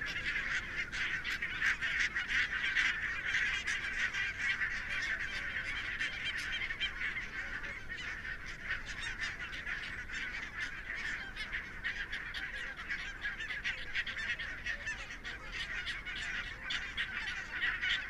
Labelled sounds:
Barnacle Goose (Branta leucopsis)